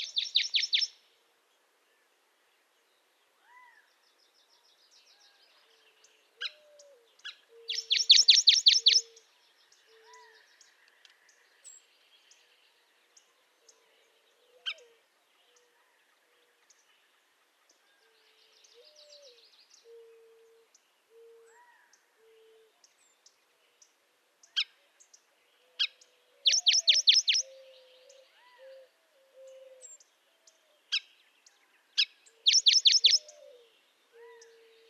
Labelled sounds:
Canyon Towhee (Melozone fusca)